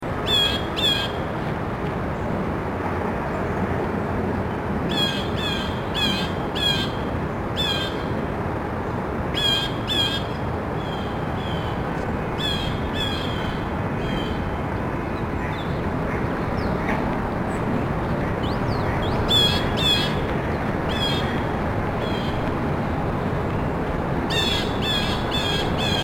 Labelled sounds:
Blue Jay (Cyanocitta cristata)
- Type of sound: call
- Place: Central Park, New York city, USA, United States
- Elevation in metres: 20
- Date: 2019-10-21 09:00
- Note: Birds calling from trees in a park